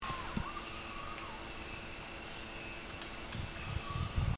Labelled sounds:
Little Slaty Flycatcher (Ficedula basilanica)
- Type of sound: song
- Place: Mindanao; Zamboanga, Cabo Negro, Philippines
- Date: 2009-12-10
- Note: Previously published on AVoCet as AV8065. Certainty: 100%. ID determined by: seen. GPS: rough estimate; Cabo Negro not found